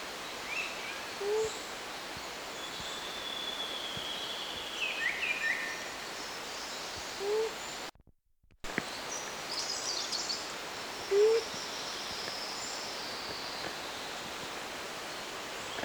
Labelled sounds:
Scaly Ground Roller (Geobiastes squamiger)
- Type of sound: song